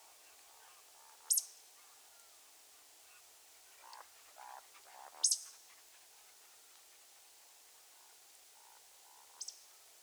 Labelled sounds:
Eurasian Woodcock (Scolopax rusticola)
- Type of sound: song
- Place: Nyköping Municipality, Södermanlands län, Sweden
- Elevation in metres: 30
- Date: 2023-04-07 20:26